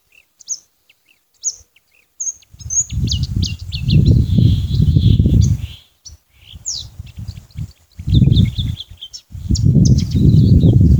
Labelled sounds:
Blyth's Reed Warbler (Acrocephalus dumetorum)
- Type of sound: song
- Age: adult
- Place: Ås, Viken, Norway
- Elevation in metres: 80
- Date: 2020-07-02 07:30
- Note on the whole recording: Individual 1